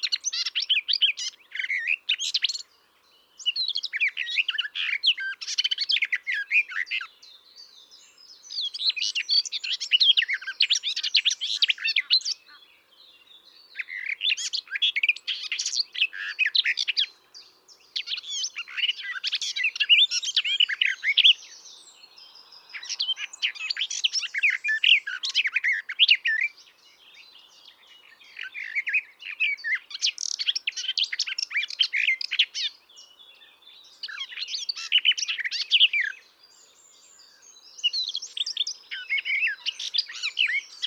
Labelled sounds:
Garden Warbler (Sylvia borin)
- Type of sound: song